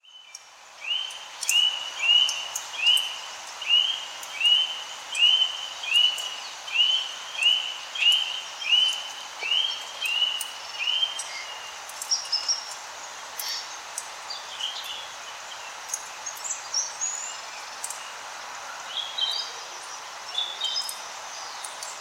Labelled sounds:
Song Thrush (Turdus philomelos)
- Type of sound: song
- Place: Briteiros (Santo Estêvão), Guimarães, Braga, Portugal
- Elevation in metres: 130
- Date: 2024-02-24 17:16